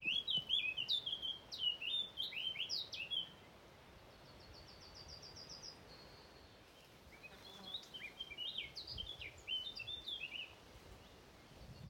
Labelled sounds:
Eurasian Blackcap (Sylvia atricapilla)
- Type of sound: song
- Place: Mörbylånga Municipality, Kalmar County, Sweden
- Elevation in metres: 10
- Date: 2022-06-14 15:38